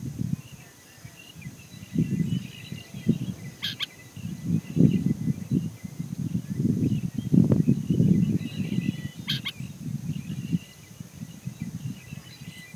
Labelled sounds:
Burrowing Owl (Athene cunicularia)
- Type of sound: alarm call